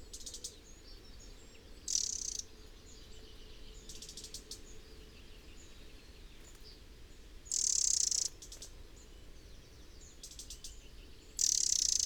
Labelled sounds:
Eurasian Wren (Troglodytes troglodytes)
- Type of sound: call